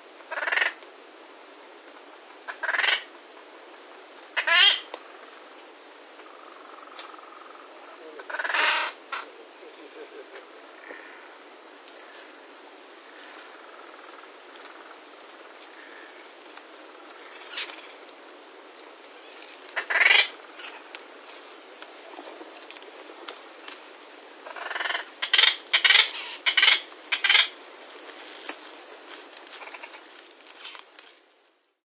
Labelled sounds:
Black Noddy (Anous minutus)
- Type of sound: call